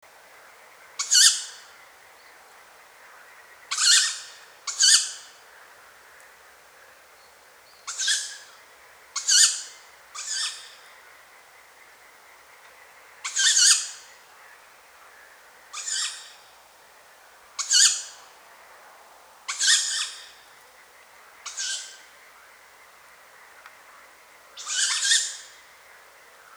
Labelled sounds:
Tawny Owl (Strix aluco)
- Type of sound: call
- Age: juvenile
- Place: Unin, Western Pomerania, Poland
- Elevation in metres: 0
- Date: 2015-06-15 23:30